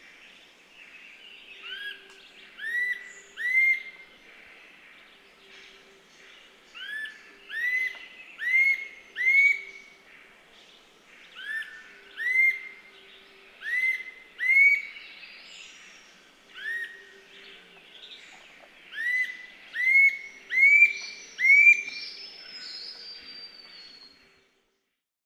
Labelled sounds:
Grey-hooded Attila (Attila rufus)
- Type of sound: song